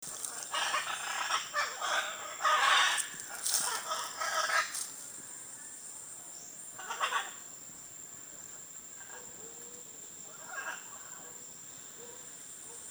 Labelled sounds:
Scarlet Macaw (Ara macao)
- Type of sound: call
- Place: Provincia de Puntarenas, Costa Rica
- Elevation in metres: 5
- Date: 2016-01-07 12:00